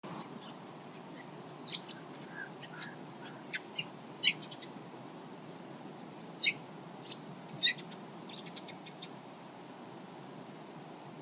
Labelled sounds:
Eurasian Tree Sparrow (Passer montanus)
- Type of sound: call, song
- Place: Augsburg, Siebenbrunn, wagu.wis, Germany
- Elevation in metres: 500
- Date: 2017-04-22 09:00